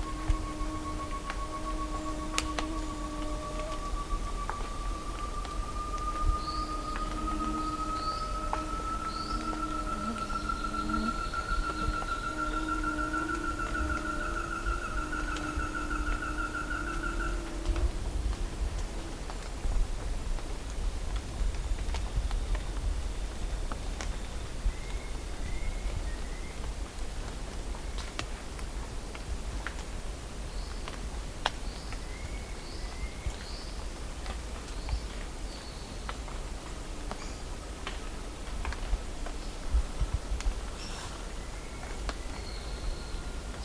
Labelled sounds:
Cryptic Antthrush (Chamaeza meruloides)
- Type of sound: song